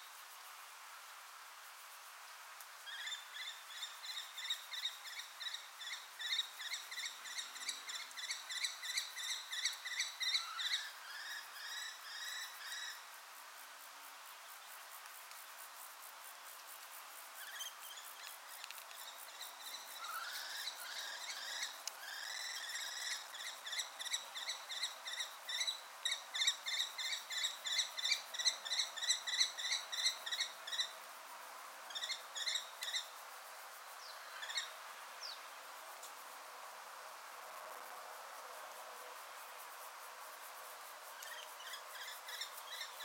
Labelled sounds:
Common Kestrel (Falco tinnunculus)
- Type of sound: call